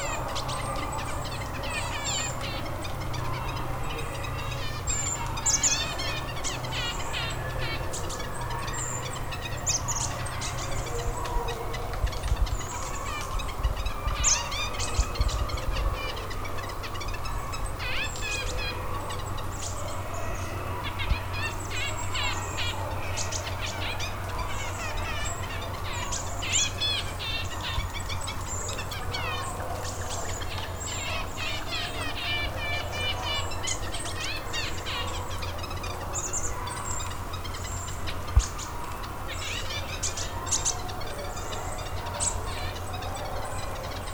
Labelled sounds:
Red-breasted Nuthatch (Sitta canadensis)
- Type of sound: various calls from about 10 individuals Recorded on a Marantz PMD661 recorder using a Sennheiser ME66 microphone. playback-used:no